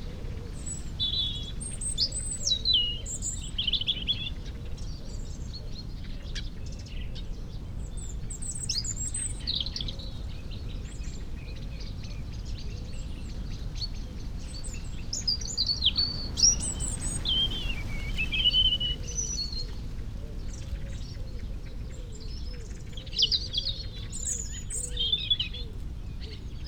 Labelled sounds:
European Robin (Erithacus rubecula)
- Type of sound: song